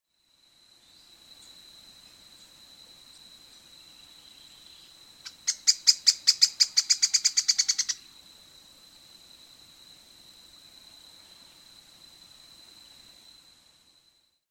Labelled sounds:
Buff-browed Foliage-gleaner (Syndactyla rufosuperciliata)
- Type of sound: Call
- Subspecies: oleaginea
- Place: Serrania de Acambuco, Tartagal, Salta, Argentina
- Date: 2005-03-24